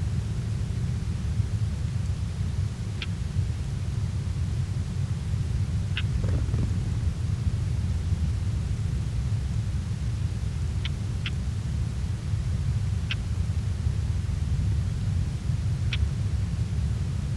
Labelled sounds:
Northern Wheatear (Oenanthe oenanthe)
- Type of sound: call